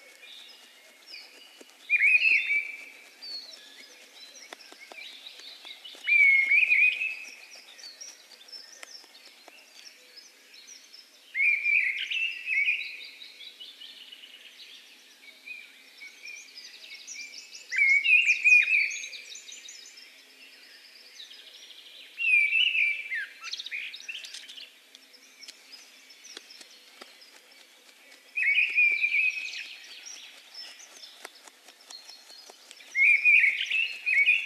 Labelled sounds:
Mistle Thrush (Turdus viscivorus)
- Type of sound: song